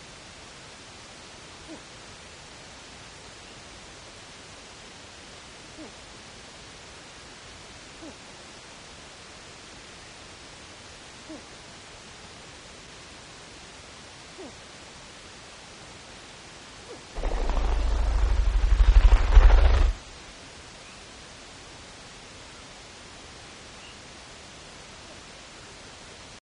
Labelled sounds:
Spruce Grouse (Canachites canadensis)